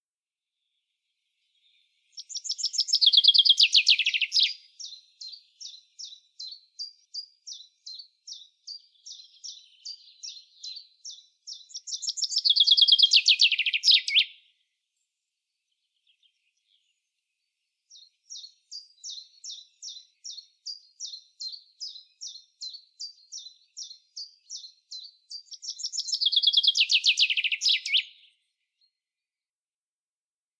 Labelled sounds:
Common Chaffinch (Fringilla coelebs)
- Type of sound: song
- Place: Essen, Düsseldorf, Nordrhein-Westfalen, Germany
- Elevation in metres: 60
- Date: 2017-04-10 12:00